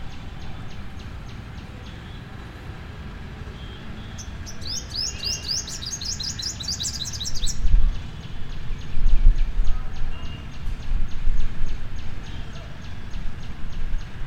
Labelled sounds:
Purple Sunbird (Cinnyris asiaticus)